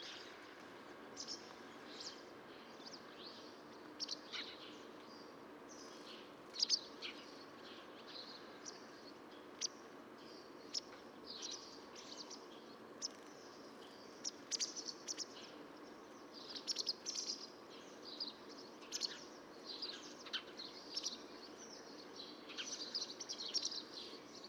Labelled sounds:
White Wagtail (Motacilla alba)
- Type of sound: call